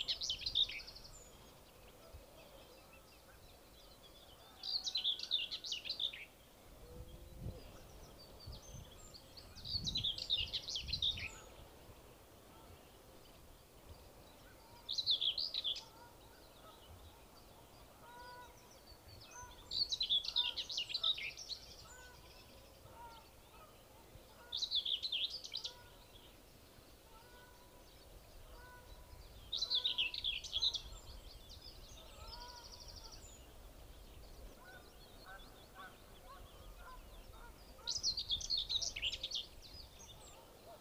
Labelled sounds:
Common Whitethroat (Curruca communis)
- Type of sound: song